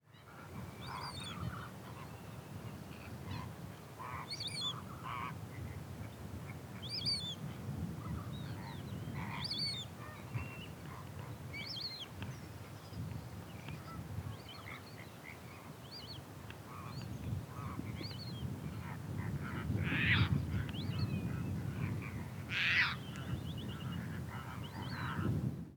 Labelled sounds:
Caspian Tern (Hydroprogne caspia)
- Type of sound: flight call
- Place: Salinas da Ribeira do Almargem, Tavira, Faro, Portugal
- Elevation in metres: 0
- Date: 2021-09-13 10:05